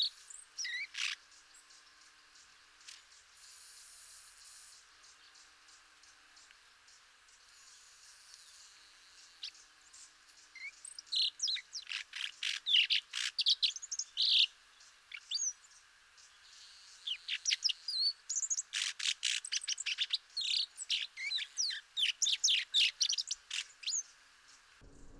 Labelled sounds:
Lark Sparrow (Chondestes grammacus)
- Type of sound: subsong